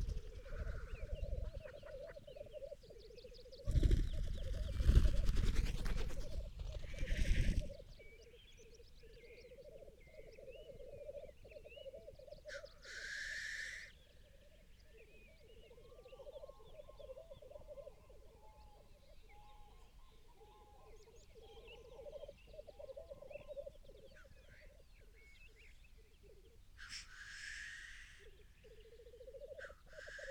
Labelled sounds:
Black Grouse (Lyrurus tetrix)